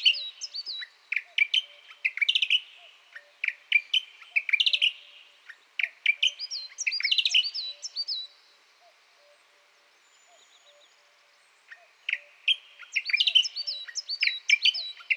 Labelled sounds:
Gray's Grasshopper Warbler (Helopsaltes fasciolatus)
- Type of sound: song